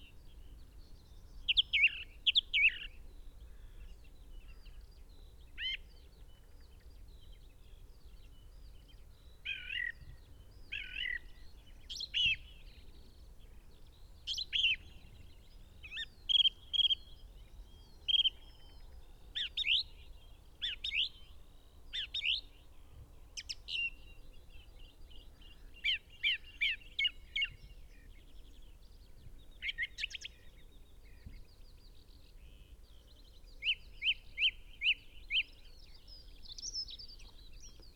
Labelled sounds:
Song Thrush (Turdus philomelos)
- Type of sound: song